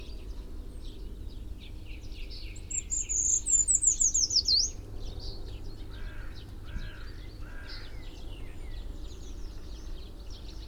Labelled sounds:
Eurasian Treecreeper (Certhia familiaris)
- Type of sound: call
- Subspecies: britannica
- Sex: male
- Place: Ryedale District (near West Lutton), North Yorkshire, England, United Kingdom
- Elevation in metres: 100
- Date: 2012-03-21 08:06
- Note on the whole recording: Treecreeper soundscape ... not filtered ... parabolic ... traffic